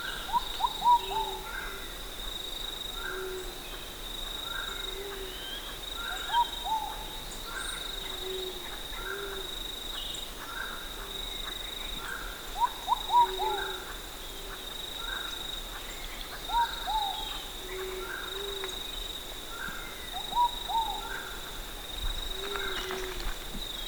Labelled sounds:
Ruddy Pigeon (Patagioenas subvinacea)
- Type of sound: song
- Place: Finca Buenos Aires, Vereda Los Alpes, Recetor, Casanare, Colombia
- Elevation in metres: 2050
- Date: 2015-04-11 06:30